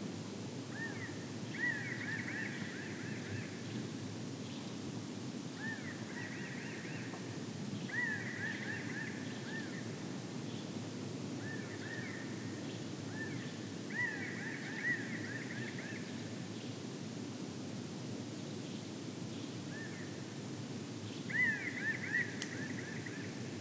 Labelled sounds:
Pinyon Jay (Gymnorhinus cyanocephalus)
- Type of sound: song